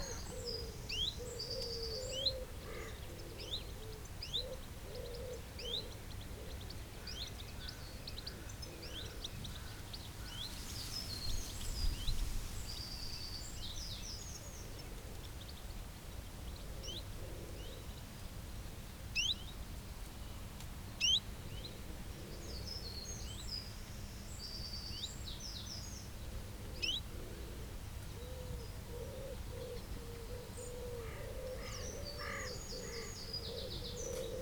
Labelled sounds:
Common Chiffchaff (Phylloscopus collybita)
- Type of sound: call